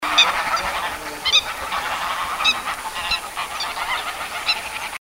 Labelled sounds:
Grey-headed Lapwing (Vanellus cinereus)
- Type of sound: call
- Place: Kaziranga National Park, Sohola Beel, Assam, India
- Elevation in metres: 70
- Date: 2012-11-25 08:30
- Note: Several birds seen in the muddy/grassy edges of the beel